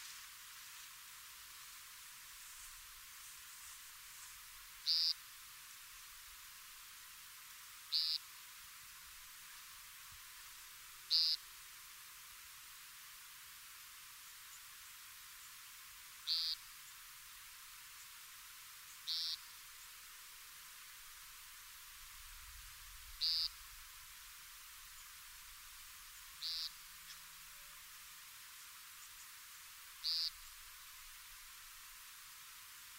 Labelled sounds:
American Woodcock (Scolopax minor)